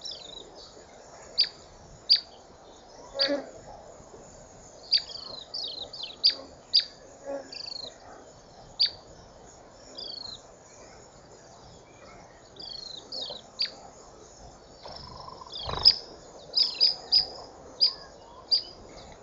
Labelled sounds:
Little Bee-eater (Merops pusillus)
- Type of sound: call